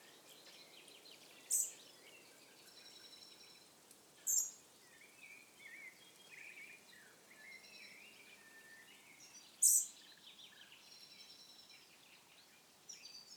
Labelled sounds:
Spotted Flycatcher (Muscicapa striata)
- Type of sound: song